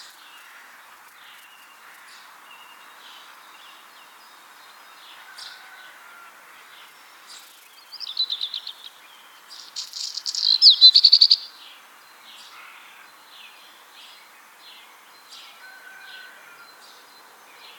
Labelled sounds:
Black Redstart (Phoenicurus ochruros)
- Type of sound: song